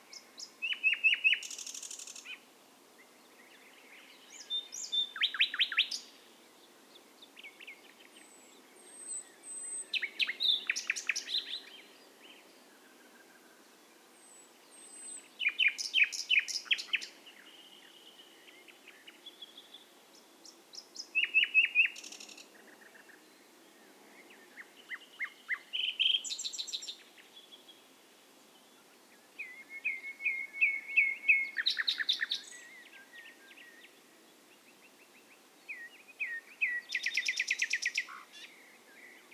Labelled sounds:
Common Nightingale (Luscinia megarhynchos)
- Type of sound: song